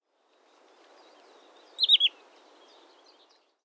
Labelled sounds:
Wood Sandpiper (Tringa glareola)
- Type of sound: flight call
- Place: Gmina Wyry (near Wyry), Powiat mikołowski, śląskie, Poland
- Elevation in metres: 260
- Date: 2020-05-07 17:36